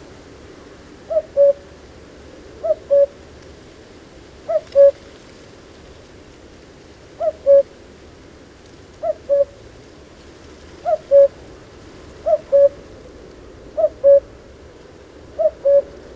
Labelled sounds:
Common Cuckoo (Cuculus canorus)
- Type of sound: song